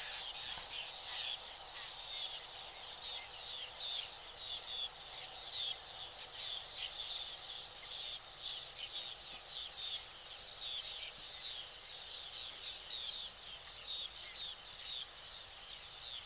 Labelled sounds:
Yellow-crowned Bishop (Euplectes afer)